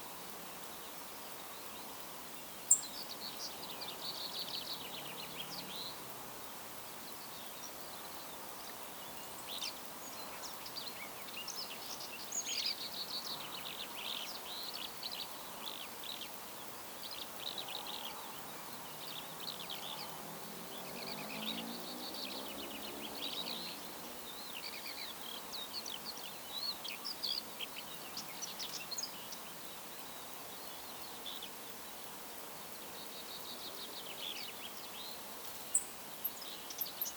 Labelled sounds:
Song Thrush (Turdus philomelos)
- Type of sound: call